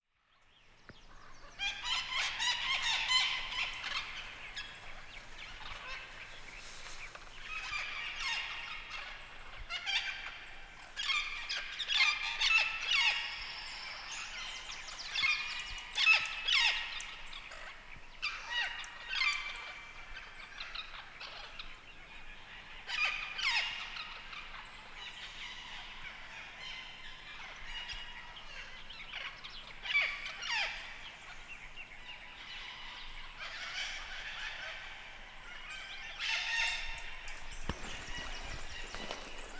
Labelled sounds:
Cuban Amazon (Amazona leucocephala)
- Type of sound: call, flight call
- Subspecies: bahamensis
- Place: South Abaco, Bahamas
- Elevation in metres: 10
- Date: 2010-04-05 08:30